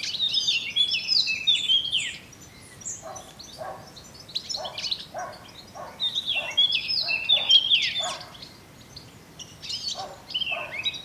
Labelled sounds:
Eurasian Blackcap (Sylvia atricapilla)
- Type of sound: song